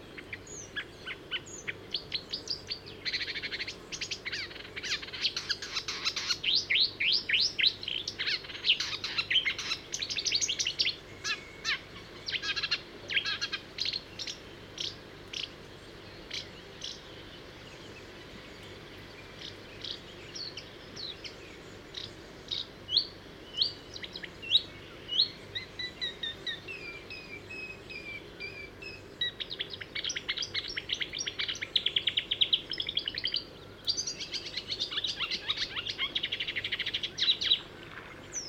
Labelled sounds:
Marsh Warbler (Acrocephalus palustris)
- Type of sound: song